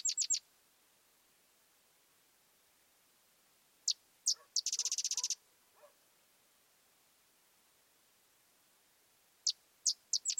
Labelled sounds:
Sedge Wren (Cistothorus stellaris)
- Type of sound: song